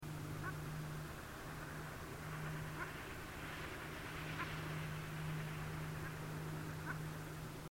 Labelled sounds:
Long-tailed Duck (Clangula hyemalis)
- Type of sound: nocturnal flight call
- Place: United States Caroline New York Nocturnal Flight Call Recording Station, United States
- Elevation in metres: 450
- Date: 2012-04-06